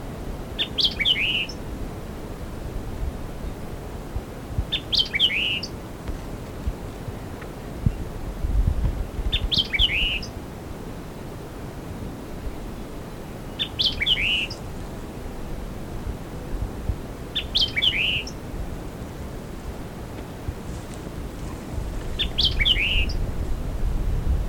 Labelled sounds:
White-eyed Vireo (Vireo griseus)
- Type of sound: song